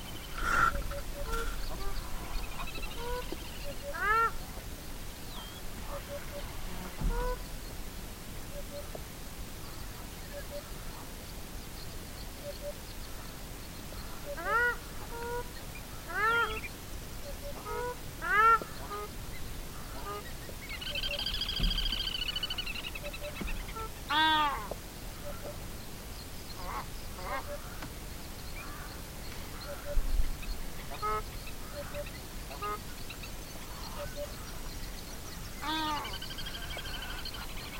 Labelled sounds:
Little Grebe (Tachybaptus ruficollis)
- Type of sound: call